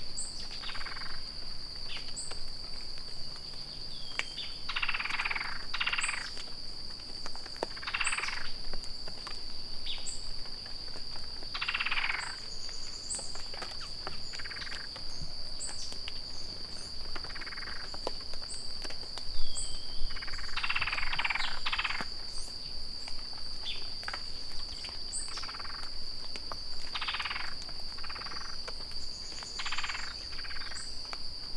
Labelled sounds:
Slaty Spinetail (Synallaxis brachyura)
- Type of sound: song